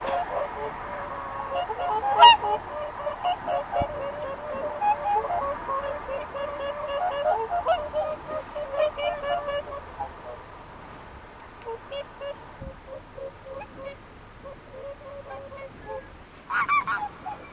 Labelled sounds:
Whooper Swan (Cygnus cygnus)
- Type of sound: call, song
- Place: Gülper See, County Havelland, Fed. state Brandenburg., Germany
- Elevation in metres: 30
- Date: 2012-12-01 09:30